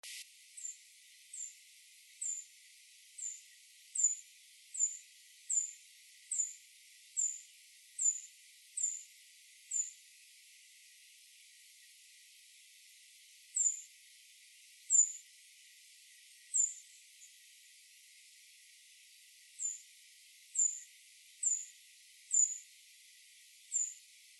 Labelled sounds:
European Robin (Erithacus rubecula)
- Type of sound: call
- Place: Siebentischwald, Augsburg, Bavarian Swabia, Bavaria, Germany
- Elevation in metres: 500
- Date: 2017-11-08 14:30